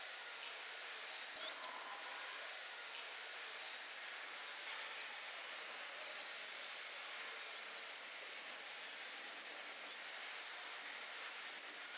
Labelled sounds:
Caspian Tern (Hydroprogne caspia)
- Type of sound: nocturnal flight call
- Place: Plaça Vila VNG - Catalunya, Spain
- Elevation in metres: 20
- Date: 2022-10-16 21:20
- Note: NocMig in the catalan coast. First year (juveniles)